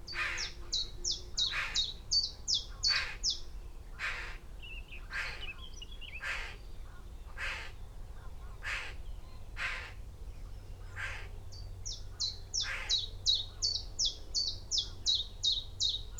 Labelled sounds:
Common Chiffchaff (Phylloscopus collybita)
- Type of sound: song